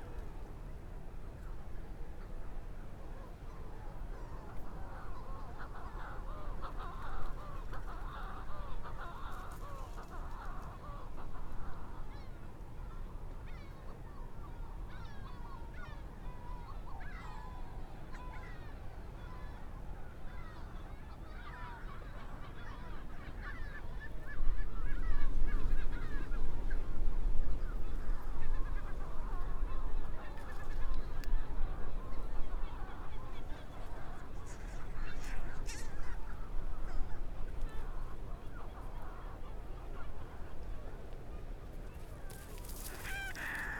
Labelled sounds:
Manx Shearwater (Puffinus puffinus)
- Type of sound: call